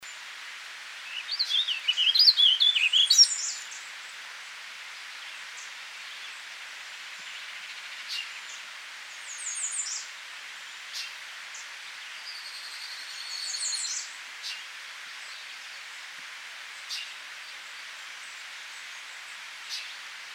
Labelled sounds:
Warbling Vireo (Vireo gilvus)
- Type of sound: song
- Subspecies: gilvus
- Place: S of Old Mine Rd X Millbrook Rd, Delaware Water Gap area, Warren Co., NJ, United States
- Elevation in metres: 130
- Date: 2012-05-18 11:40
- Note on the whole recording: Natural song from a bird about 8m up in sugar maple at edge of power line cut by creek